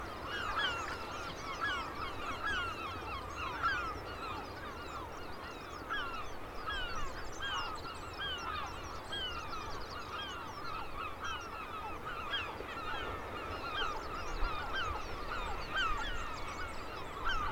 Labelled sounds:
European Herring Gull (Larus argentatus)
- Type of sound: call, flight call
- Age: adult
- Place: Arrondissement de Quimper (near Fouesnant), Finistere, Brittany, France
- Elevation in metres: 20
- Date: 2022-02-23 08:08